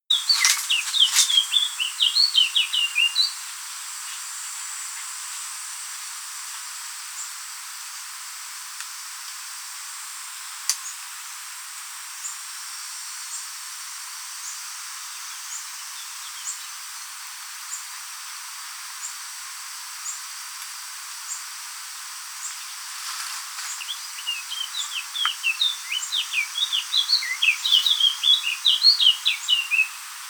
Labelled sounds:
Pemba White-eye (Zosterops vaughani)
- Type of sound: song
- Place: Pemba North, Ngezi Forest edge, Tanzania
- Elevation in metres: 35
- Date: 2021-01-15 13:22